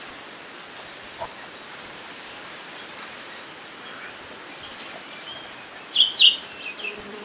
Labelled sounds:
Golden-spangled Piculet (Picumnus exilis)
- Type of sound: song
- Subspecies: pernambucensis
- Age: adult
- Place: Pontal da Barra, Maceió, Alagoas, Brazil
- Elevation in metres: 0
- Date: 2022-01-08 8:36